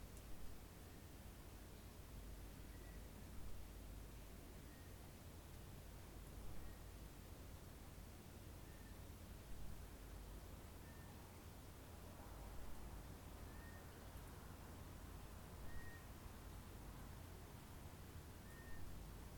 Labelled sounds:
Eurasian Curlew (Numenius arquata)
- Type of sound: nocturnal flight call
- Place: Amersfoort, Amersfoort, Utrecht, Netherlands
- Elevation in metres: 10
- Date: 2022-06-14 01:30